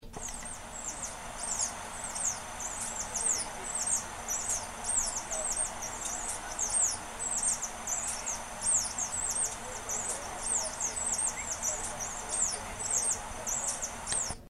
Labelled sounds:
Sooty-capped Hermit (Phaethornis augusti)
- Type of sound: call
- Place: Inspección de Mambita, Ubalá, Cundinamarca, Colombia
- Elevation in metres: 1100
- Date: 2014-11-18 15:45